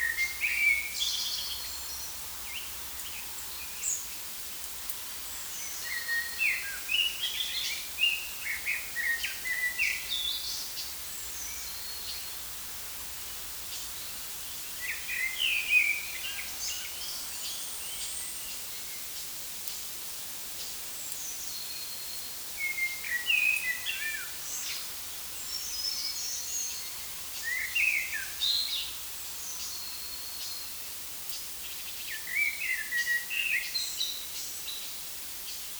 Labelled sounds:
Common Blackbird (Turdus merula)
- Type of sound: song